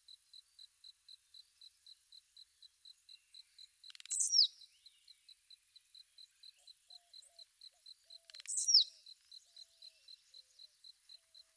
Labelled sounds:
Blue-black Grassquit (Volatinia jacarina)
- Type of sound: song